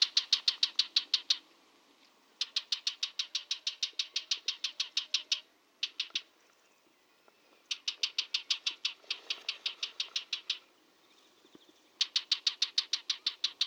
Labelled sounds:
Barred Warbler (Curruca nisoria)
- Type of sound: alarm call, call
- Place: Türju, Saaremaa Parish, Saare maakond, Estonia
- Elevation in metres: 0
- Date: 2020-07-10 10:00